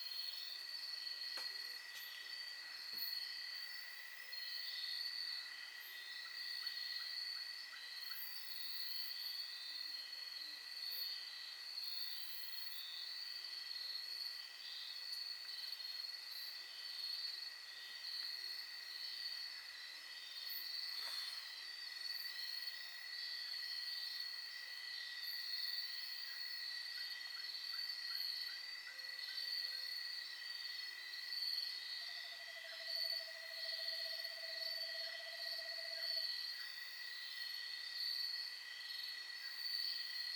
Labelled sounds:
Middle American Screech Owl (Megascops guatemalae)
- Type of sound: song